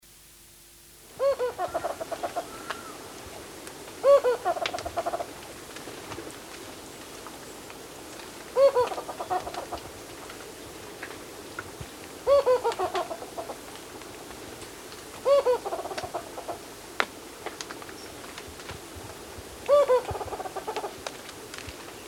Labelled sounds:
Jocotoco Antpitta (Grallaria ridgelyi)
- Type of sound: call, song
- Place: Zamora-Chinchipe: Reserva Tapichalaca, Ecuador
- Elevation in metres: 2600
- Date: 2004-11-06 08:25